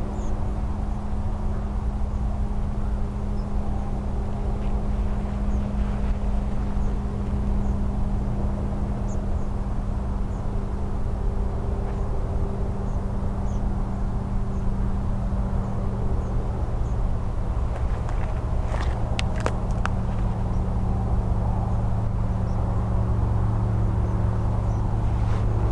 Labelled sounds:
Spotted Flycatcher (Muscicapa striata)
- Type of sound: call